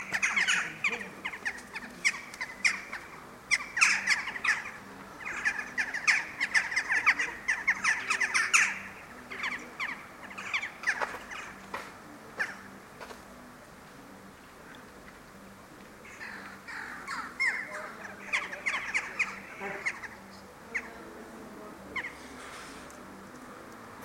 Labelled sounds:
Western Jackdaw (Coloeus monedula)
- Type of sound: call
- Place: Chauvigny, Vienne, Nouvelle-Aquitaine, France
- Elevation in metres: 90
- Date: 2011-08-28 20:00